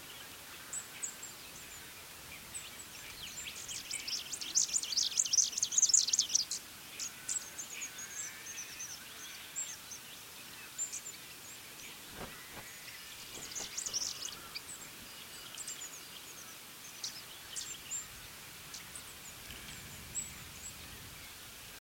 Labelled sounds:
Red-backed Fairywren (Malurus melanocephalus)